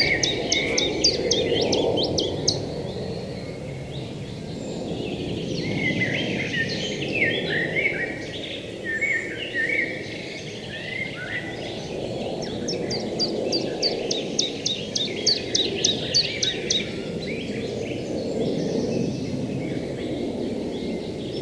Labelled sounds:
Common Chiffchaff (Phylloscopus collybita)